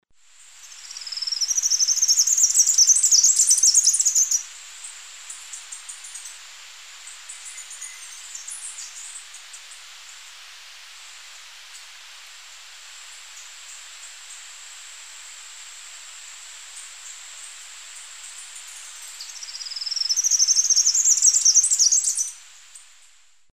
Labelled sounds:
Three-striped Warbler (Basileuterus tristriatus)
- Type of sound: song
- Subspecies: daedalus
- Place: Pichincha: Calacalí-Nanegalito road, Ecuador
- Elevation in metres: 2300